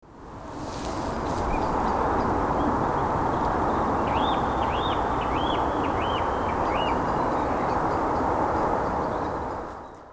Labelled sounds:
Water Rail (Rallus aquaticus)
- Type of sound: call
- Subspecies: aquaticus
- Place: Send, Surrey, England, United Kingdom